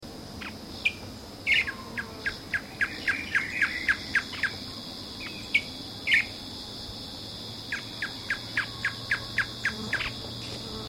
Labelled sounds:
Southern White-fringed Antwren (Formicivora grisea)
- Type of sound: duet, song
- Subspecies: grisea
- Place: Camaçari, Bahia, Brazil
- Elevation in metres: 50
- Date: 2005-10-10 7:20
- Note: in response to playback; scores are for female song